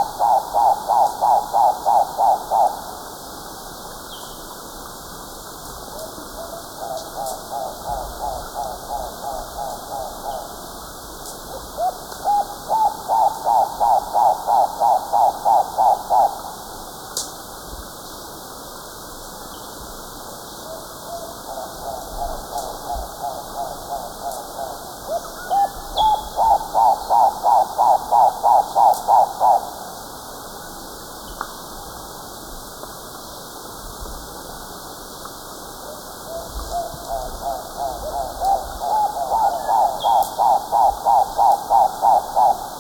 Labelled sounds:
Livingstone's Turaco (Tauraco livingstonii)
- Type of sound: song